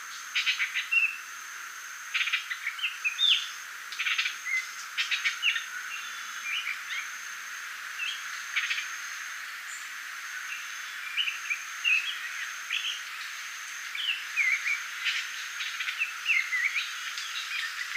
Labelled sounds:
Baltimore Oriole (Icterus galbula)